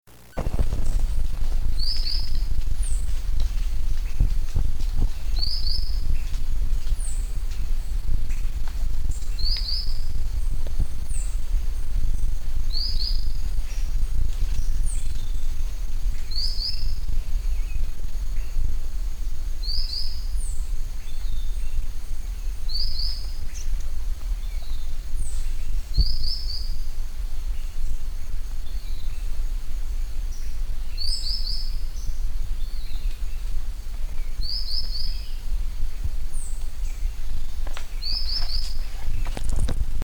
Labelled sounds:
White-lored Tyrannulet (Ornithion inerme)
- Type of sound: song
- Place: Morro de Calzada, San Martin, Peru
- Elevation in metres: 1100
- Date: 2005-02-15 9:50